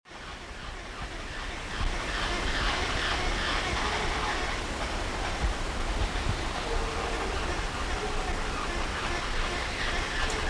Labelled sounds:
Sickle-winged Guan (Chamaepetes goudotii)
- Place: Área La Ceja/Toche, Colombia
- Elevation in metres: 2800
- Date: 1998-06-17